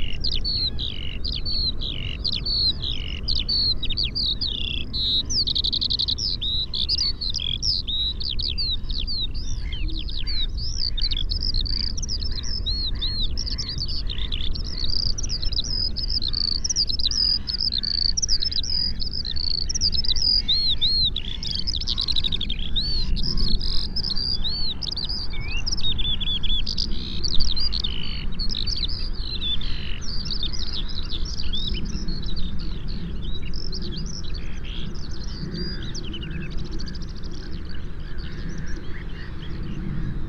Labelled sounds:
Eurasian Skylark (Alauda arvensis)